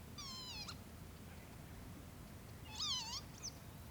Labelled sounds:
Northern Lapwing (Vanellus vanellus)
- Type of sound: flight call
- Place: Gmina Krzywiń (near Jerka), Kościan County, Greater Poland Voivodeship, Poland
- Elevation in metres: 70
- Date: 2021-08-10 10:52